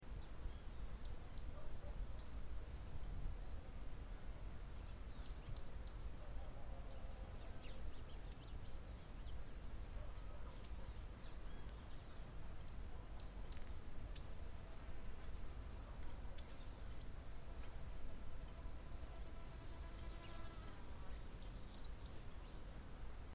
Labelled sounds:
White-crested Tyrannulet (Serpophaga subcristata)
- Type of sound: song
- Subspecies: subcristata
- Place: Colón, Departamento Colón, Entre Ríos, Argentina
- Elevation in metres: 10
- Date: 2020-03-29 09:30